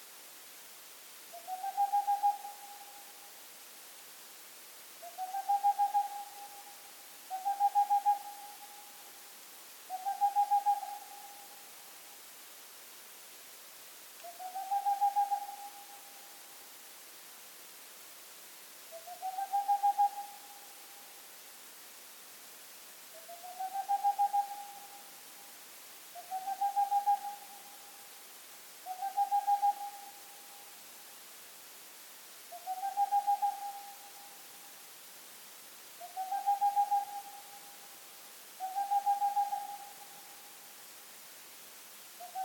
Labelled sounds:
Boreal Owl (Aegolius funereus)
- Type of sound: song